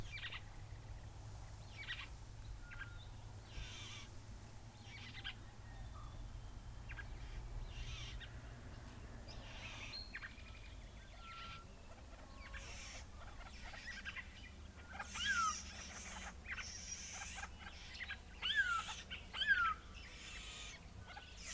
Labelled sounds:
Grey-crowned Babbler (Pomatostomus temporalis)
- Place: Broome Bird Observatory - Malurus Trail, Shire of Broome, Western Australia, Australia
- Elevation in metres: 10
- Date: 2022-04-20 06:00